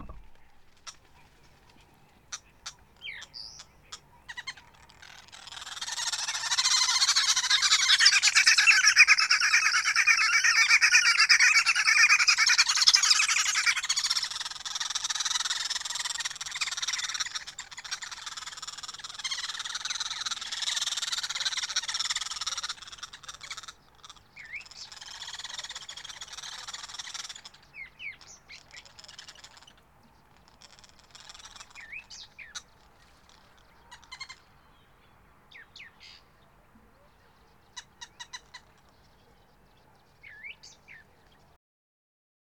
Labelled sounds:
Green Wood Hoopoe (Phoeniculus purpureus)